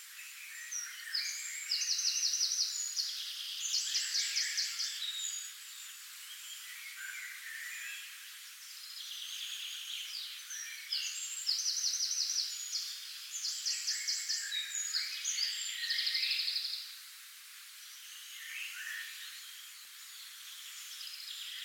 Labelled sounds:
Eurasian Wren (Troglodytes troglodytes)
- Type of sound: song